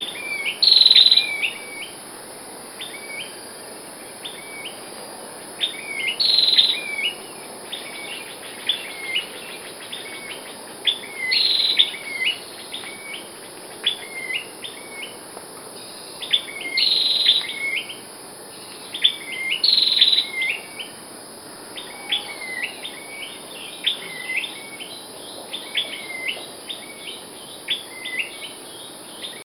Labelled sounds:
Ashy Tailorbird (Orthotomus ruficeps)
- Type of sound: call, song
- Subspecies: cineraceus
- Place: Krabi, Mangrove Boardwalk, Thailand
- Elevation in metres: 0
- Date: 2019-08-08 08:30
- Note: several (3?) individuals; band stop filter 5.2 - 9 kHz and high pass at 0.2 kHz to get rid of loud cicada background